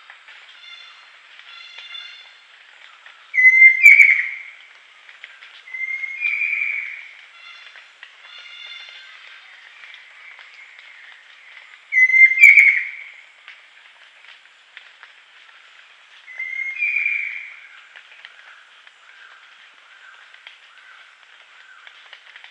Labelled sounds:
Hook-billed Kingfisher (Melidora macrorrhina)
- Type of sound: song